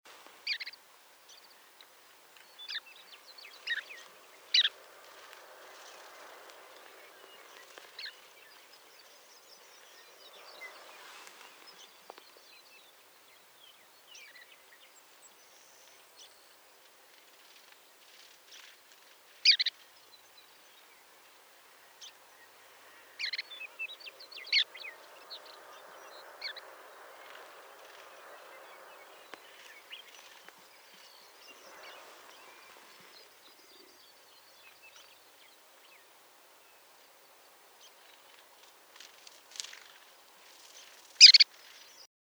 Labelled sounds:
Chestnut-collared Longspur (Calcarius ornatus)
- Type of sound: call
- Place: Bowdoin National Wildlife Refuge, Phillips Co., Montana, United States
- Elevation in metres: 600
- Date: 2014-06-06 08:29
- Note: second recording of male, two females in low, pursuing flight, calling in some type of interaction; short-grass prairie